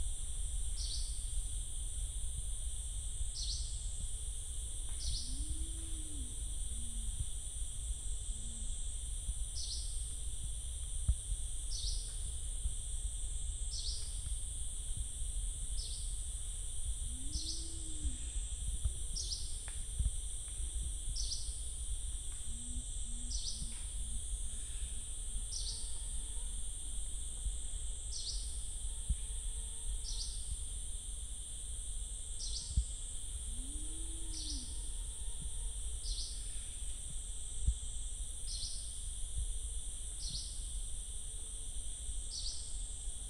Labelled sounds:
Green Warbler (Phylloscopus nitidus)
- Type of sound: call
- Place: South Andaman, Andaman and Nicobar Islands, India
- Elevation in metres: 70
- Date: 2012-01-17
- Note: not what I expected to see on the Andamans! 'Greenish' warbler was not listed for the islands in my guide book. After having heard several birds, I saw this one with very yellowish underparts. 2+ birds I saw later on looked like 'normal' greenish